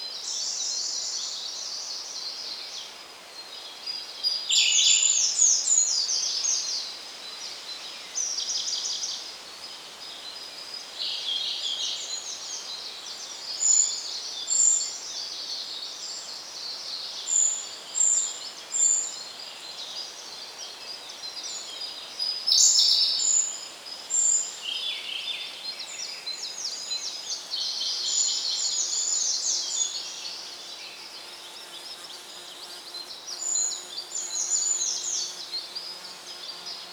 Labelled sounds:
Common Chiffchaff (Phylloscopus collybita)
- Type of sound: song